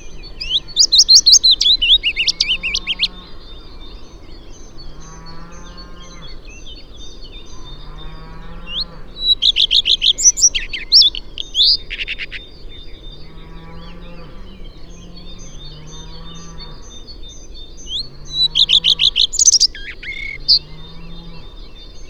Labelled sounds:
Common Redstart (Phoenicurus phoenicurus)
- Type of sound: song